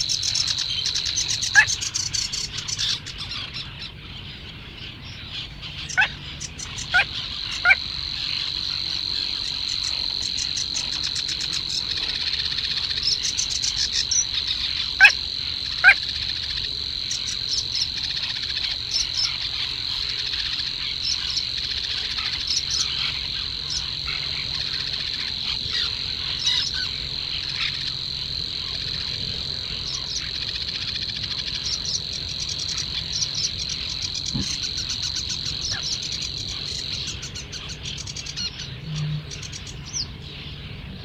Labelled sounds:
Sedge Warbler (Acrocephalus schoenobaenus)
- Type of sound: song